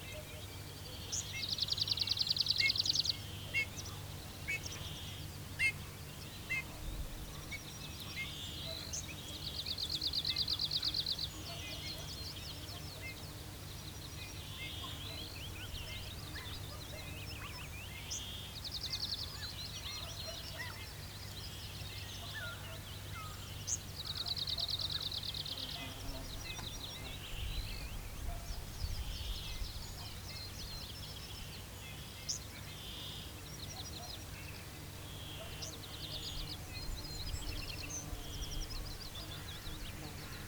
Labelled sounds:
Arctic Warbler (Phylloscopus borealis)